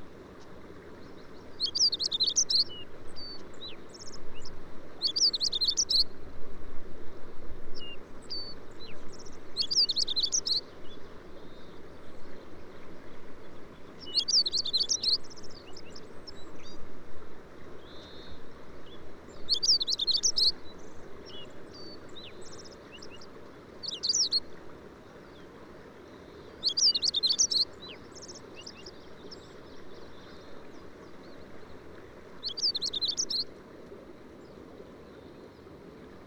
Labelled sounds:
Long-tailed Rosefinch (Carpodacus sibiricus)
- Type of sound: song